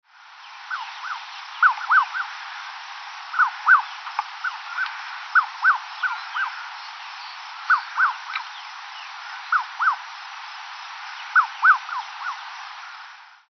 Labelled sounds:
Freckled Nightjar (Caprimulgus tristigma)
- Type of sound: song
- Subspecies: tristigma
- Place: Oloololo Escarpment, West Maasai Mara, Kenya
- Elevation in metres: 1850
- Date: 2016-10-31 19:20
- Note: Amplified so a bit blown out